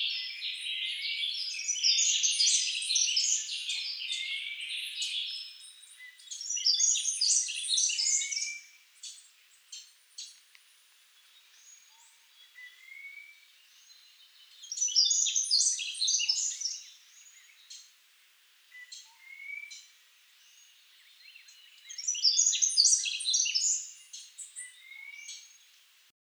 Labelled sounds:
Rufous-browed Wren (Troglodytes rufociliatus)
- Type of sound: song